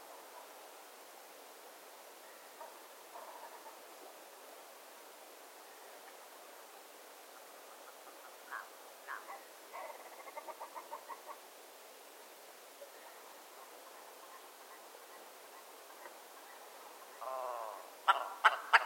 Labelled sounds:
Willow Ptarmigan (Lagopus lagopus)
- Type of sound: song